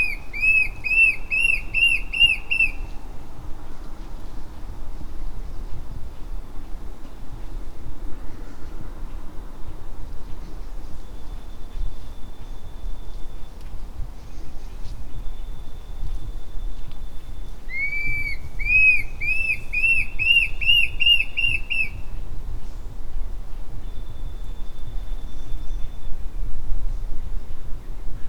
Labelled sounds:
Tufted Antshrike (Mackenziaena severa)
- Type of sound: song